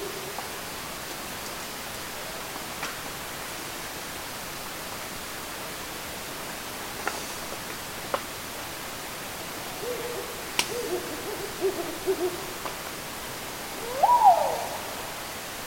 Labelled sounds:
African Wood Owl (Strix woodfordii)
- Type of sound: call